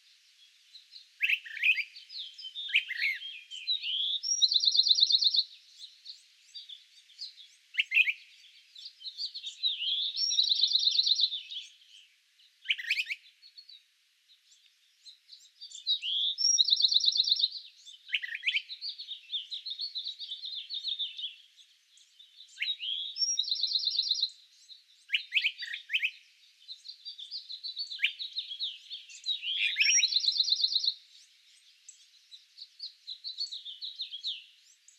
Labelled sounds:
Bewick's Wren (Thryomanes bewickii)
- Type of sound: song